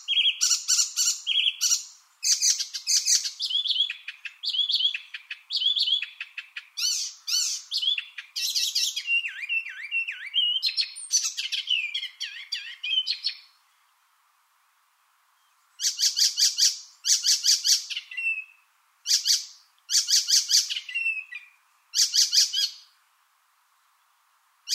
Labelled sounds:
Icterine Warbler (Hippolais icterina)
- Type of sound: song